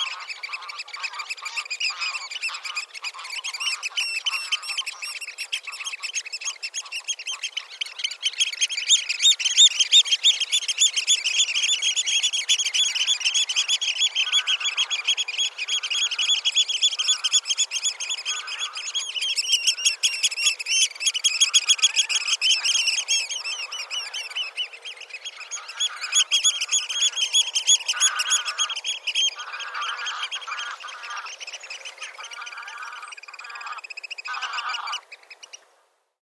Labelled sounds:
Eurasian Oystercatcher (Haematopus ostralegus)
- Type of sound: call